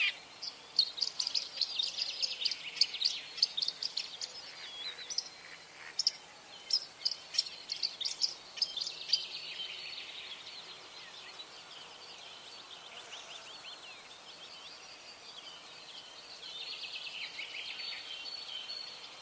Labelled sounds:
Red-backed Shrike (Lanius collurio)